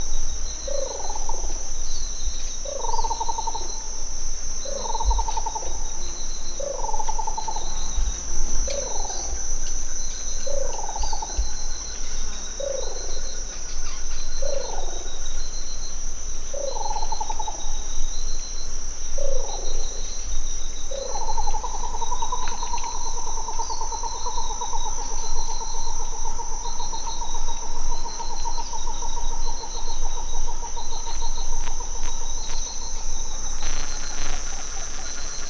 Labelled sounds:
Great Blue Turaco (Corythaeola cristata)
- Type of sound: call
- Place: Ngogo Research Camp, Kibale National Park, Kabarole, Western Region, Uganda
- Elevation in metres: 1400
- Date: 2013-03-02 10:15
- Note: I missed the first few seconds of the vocalization